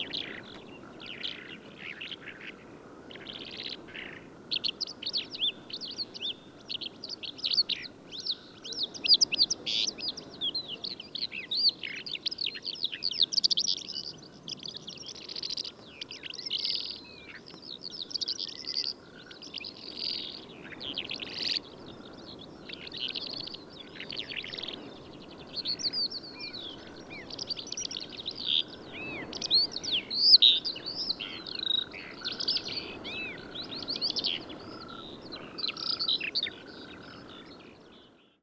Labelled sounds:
Calandra Lark (Melanocorypha calandra)
- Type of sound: song